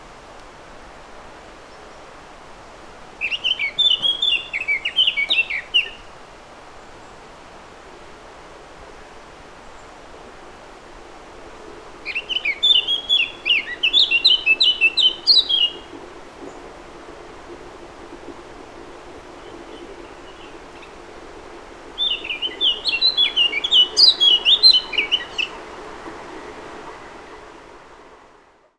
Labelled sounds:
Eurasian Blackcap (Sylvia atricapilla)
- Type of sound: song
- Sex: male
- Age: adult
- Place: Arrondissement de Saint-Gaudens (near Aspet), Haute-Garonne, Occitanie, France
- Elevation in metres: 440
- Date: 2023-07-26 08:30